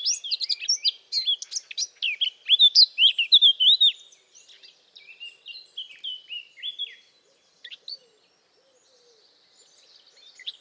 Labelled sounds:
Eurasian Blackcap (Sylvia atricapilla)
- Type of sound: song